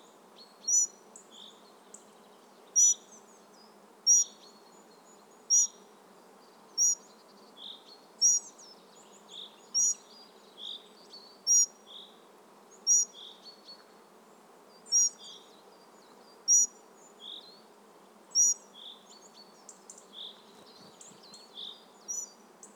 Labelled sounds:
Dunnock (Prunella modularis)
- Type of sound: call